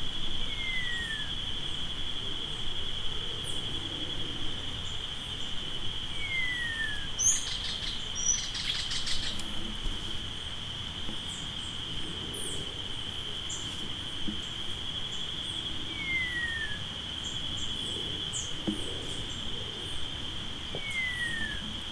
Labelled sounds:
Black-winged Saltator (Saltator atripennis)
- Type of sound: song